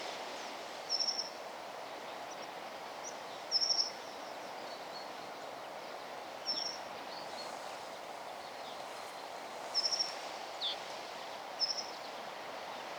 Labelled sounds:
Dunnock (Prunella modularis)
- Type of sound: call
- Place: Sönnerstgrundet, Umeå, Västerbottens län, Sweden
- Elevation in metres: 0
- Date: 2023-09-24 07:17
- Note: Two birds sitting in a small tree